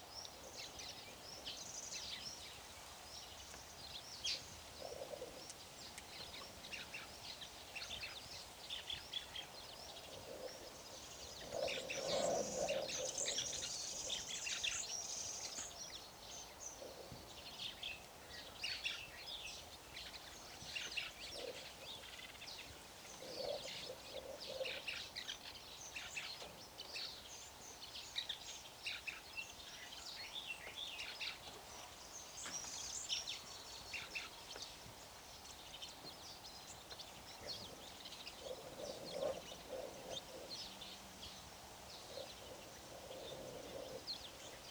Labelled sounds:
South African Cliff Swallow (Petrochelidon spilodera)
- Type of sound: call